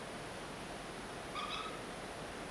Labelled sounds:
Common Moorhen (Gallinula chloropus)
- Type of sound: flight call, nocturnal flight call
- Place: Rochefort, Charente-Maritime, Nouvelle-Aquitaine, France
- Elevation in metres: 0
- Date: 2018-09-18 00:30
- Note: Nocturnal Migration, NFC